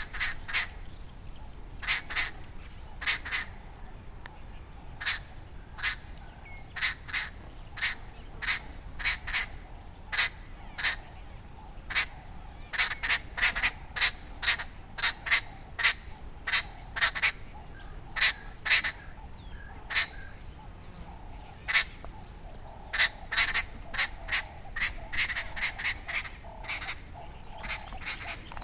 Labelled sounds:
Arrow-marked Babbler (Turdoides jardineii)
- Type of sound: call